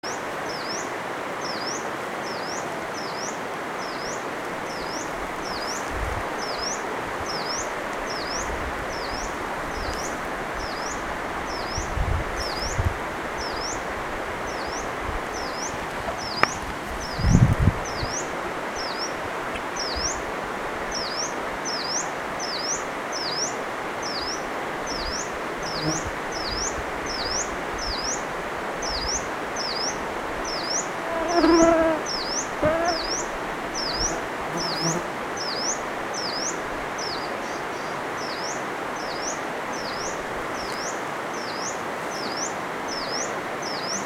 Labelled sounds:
Yellow-browed Warbler (Phylloscopus inornatus)
- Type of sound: alarm call
- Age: adult
- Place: Momskiy Natsional'nyy Ulus, Sakha Republic, Russian Federation
- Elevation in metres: 750
- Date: 2021-07-06 07:00